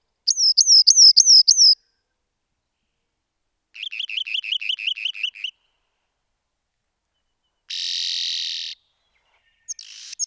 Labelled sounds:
Rock Wren (Salpinctes obsoletus)
- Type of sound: song